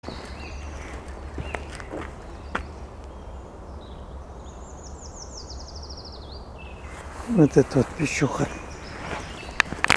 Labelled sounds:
Eurasian Treecreeper (Certhia familiaris)
- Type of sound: song
- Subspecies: familiaris
- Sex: male
- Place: Cheboksary, Gorod Cheboksary, Chuvashia, Russian Federation
- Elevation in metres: 180
- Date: 2020-04-20 16:00